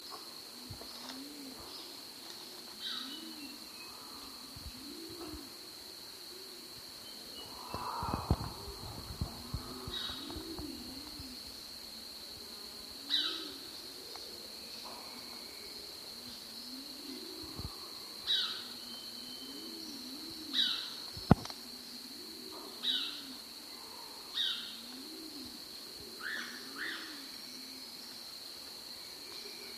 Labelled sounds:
Banda Sea Pitta (Pitta vigorsii)
- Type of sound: song
- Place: Wulur, Damar Island, Southwest Maluku, Indonesia
- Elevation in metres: 200
- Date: 2001-08-18 08:00